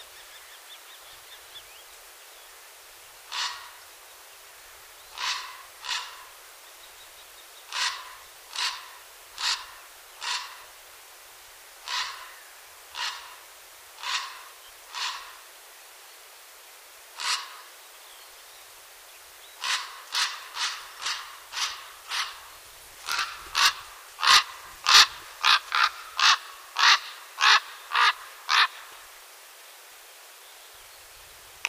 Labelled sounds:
Northern Raven (Corvus corax)
- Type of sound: call
- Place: Gmina Jeziorzany (near Skarbiciesz), Lubartów County, Lublin Voivodeship, Poland
- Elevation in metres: 130
- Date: 2014-04-06 13:30
- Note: Near the nest ,fighting with C. cornix